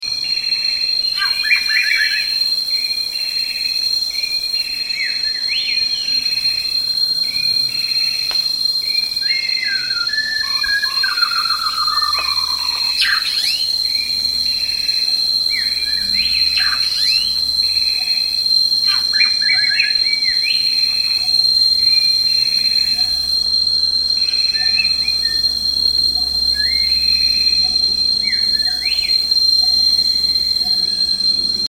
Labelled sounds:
White-browed Shama (Copsychus luzoniensis)
- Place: Mount Makiling, Luzon, Philippines
- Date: 2009-04-18 09:00